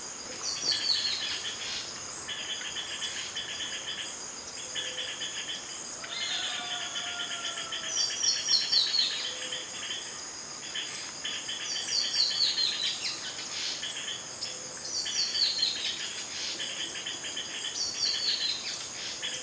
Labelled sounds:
Green-and-rufous Kingfisher (Chloroceryle inda)
- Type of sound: song
- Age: adult
- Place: Ramal maravilha - Porto Velho, Rondônia, Brazil
- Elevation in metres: 60
- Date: 2023-08-05 17:46
- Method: in the hand